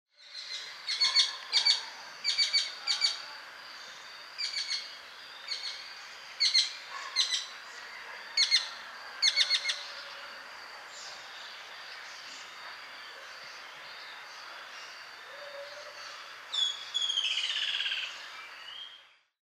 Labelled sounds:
Woodland Kingfisher (Halcyon senegalensis)
- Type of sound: call, song
- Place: Lake Awassa, Ethiopia
- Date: 2015-12-17 6:00